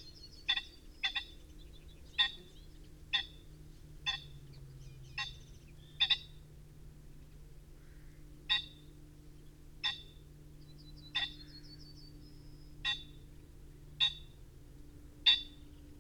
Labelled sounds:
Common Pheasant (Phasianus colchicus)
- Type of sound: call